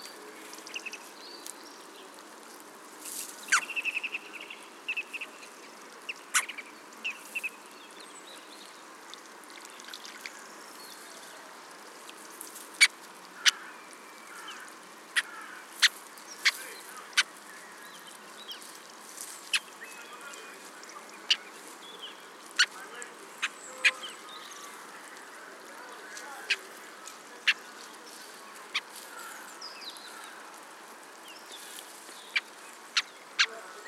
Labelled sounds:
Ruddy Turnstone (Arenaria interpres)
- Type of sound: call